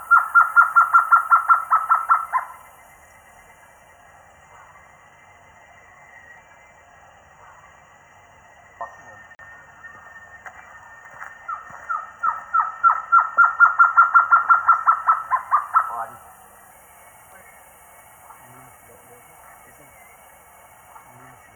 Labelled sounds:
Baird's Trogon (Trogon bairdii)
- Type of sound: song